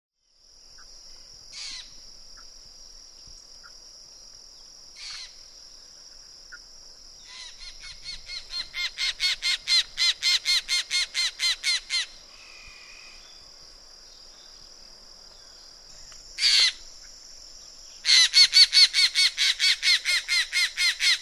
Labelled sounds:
Bushy-crested Jay (Cyanocorax melanocyaneus)
- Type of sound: call
- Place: Finca Rubel Chaim, Alta Verapaz, Guatemala
- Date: 2024-02-18 09:00